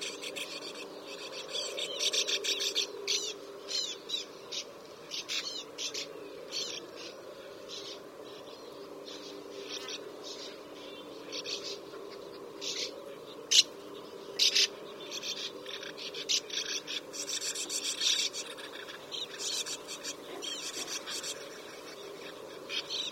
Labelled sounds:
Sand Martin (Riparia riparia)